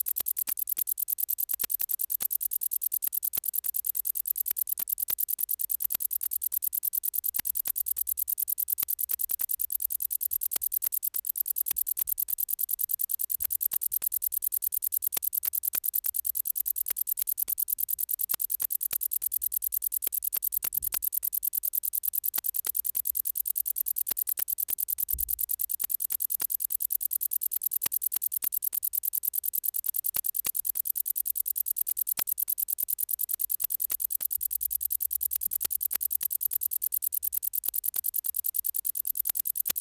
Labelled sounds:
Wartbiter (Decticus verrucivorus)
- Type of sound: calling song